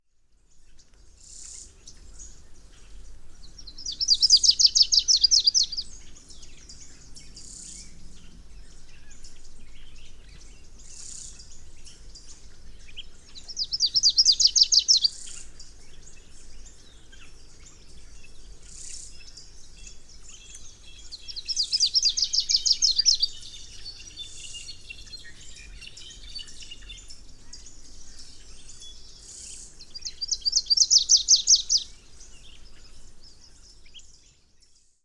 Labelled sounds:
Slate-throated Whitestart (Myioborus miniatus)
- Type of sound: song
- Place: San Jose del Pacifico, Oaxaca, Mexico
- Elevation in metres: 2600
- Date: 2019-02-20 09:30
- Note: Bird singing and foraging in secondary-growth pine forest. Ornitronik parabolic microphone 23" and Tascam DR-40. Normalized recording